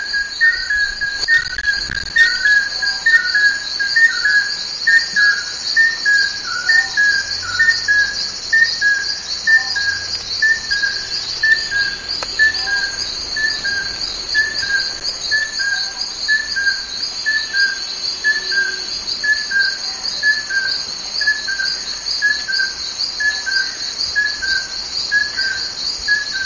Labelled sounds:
Chestnut-headed Crake (Rufirallus castaneiceps)
- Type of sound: song
- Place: Lago Lindo, San Martin, Peru
- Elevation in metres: 650
- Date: 2014-05-21 07:00